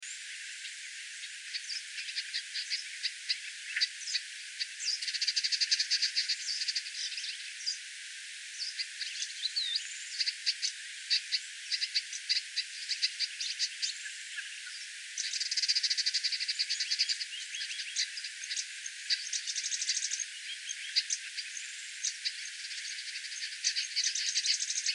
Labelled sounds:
Dusky Indigobird (Vidua funerea)
- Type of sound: song
- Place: Kerio Valley, Kenya
- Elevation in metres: 1100
- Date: 2012-03-02 09:30
- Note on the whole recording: Mimicked calls of African Firefinch incorporated in this song with sweet "too-too" and "tuee-too-too" notes at 9, 25 and 37 secs and purring series at 19, 24, 29, 39, 41 and 45 secs at a rate of ~13.5 notes/sec, which is too slow for V. purpurascens